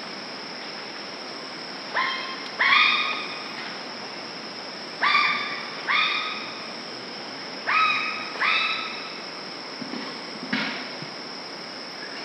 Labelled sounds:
Grey Crow (Corvus tristis)